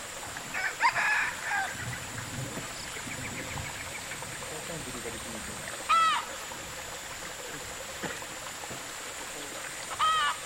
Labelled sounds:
Red Junglefowl (Gallus gallus)
- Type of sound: song
- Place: Tabin Wildlife Preserve, Lahad Datu, Sabah, Malaysia
- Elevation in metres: 280
- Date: 2013-08-24 07:30
- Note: Part of an introduced wild population. We were miles from any habitation that could be considered human settlement so I'm inclined to believe this is one of the wild ones